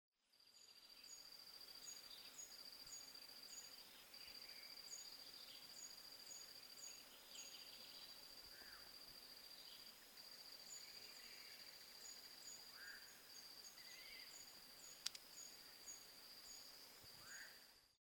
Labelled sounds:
Andean Tyrant (Knipolegus signatus)
- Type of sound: 'Fk!' call
- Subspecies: cabanisi
- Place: Serrania de Acambuco (Finca Falcon), Tartagal, Salta, Argentina
- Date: 2005-10-04
- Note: After flight display